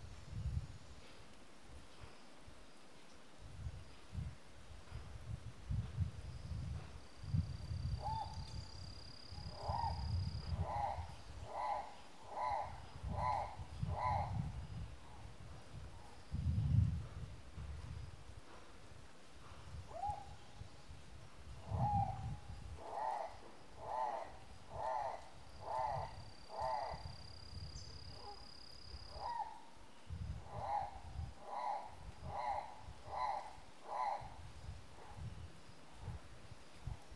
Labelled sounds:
Schalow's Turaco (Tauraco schalowi)